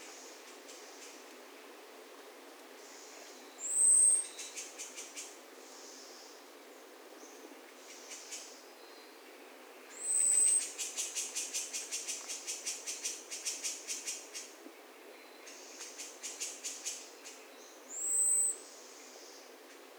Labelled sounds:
Rufous-brown Solitaire (Cichlopsis leucogenys)
- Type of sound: call
- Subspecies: leucogenys
- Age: adult
- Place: Mata de Dr. Mauro, Brazil
- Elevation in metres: 950
- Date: 2023-09-22 14:22